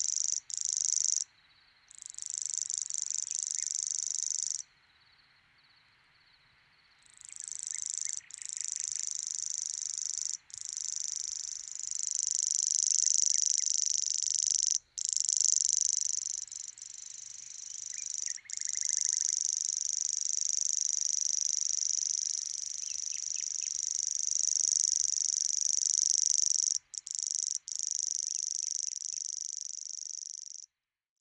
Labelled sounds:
Common Grasshopper Warbler (Locustella naevia)
- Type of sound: song